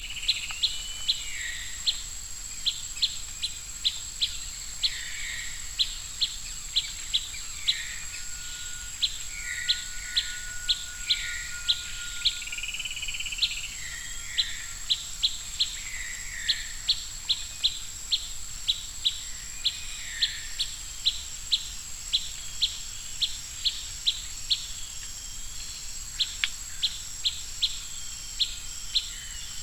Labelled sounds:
Blackish Pewee (Contopus nigrescens)
- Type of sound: call
- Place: Carajás, Aguas Claras area, Pará, Brazil
- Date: 2005-01-13 16:00
- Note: ID certainty 100%. (Archiv. tape 353 side B track 16 seq. A)